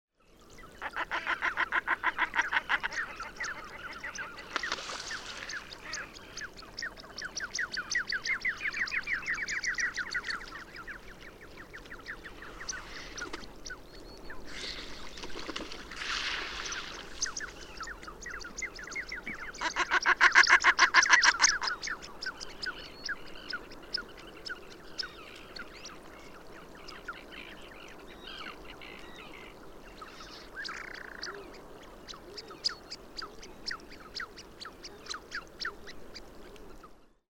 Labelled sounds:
Common Shelduck (Tadorna tadorna)
- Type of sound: call
- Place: Walsoorden, Hulst, Zeeland, Netherlands
- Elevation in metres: 0
- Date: 2021-05-01 10:00
- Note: Calls of several birds on the water